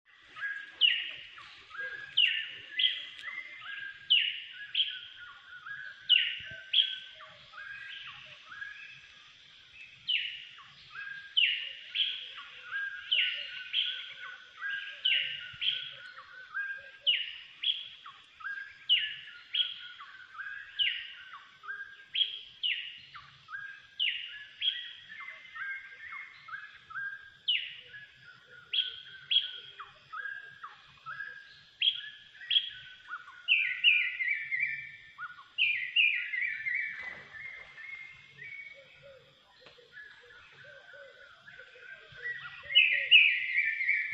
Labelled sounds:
Rüppell's Robin-Chat (Cossypha semirufa)
- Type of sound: imitation, mimicry/imitation
- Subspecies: intercedens
- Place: Mandegee farm, oloitoktok, Kenya
- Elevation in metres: 1500
- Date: 2020-11-03 18:09